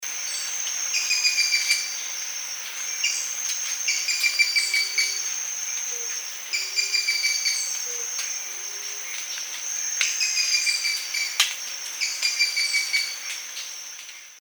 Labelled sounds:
White-bellied Tody-Tyrant (Hemitriccus griseipectus)
- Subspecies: naumburgae